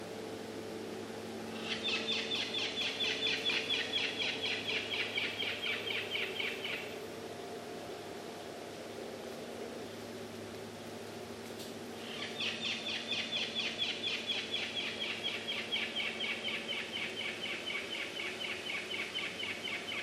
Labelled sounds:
Red-fan Parrot (Deroptyus accipitrinus)
- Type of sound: song
- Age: adult
- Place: Sinop, Mato Grosso, Estrada Clotilde, Brazil
- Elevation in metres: 380
- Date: 2023-02-17 16:14
- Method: in the hand